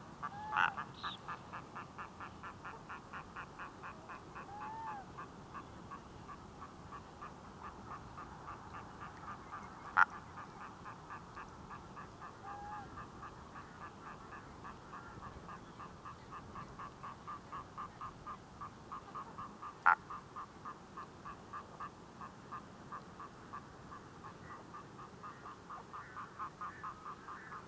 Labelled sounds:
Red-throated Loon (Gavia stellata)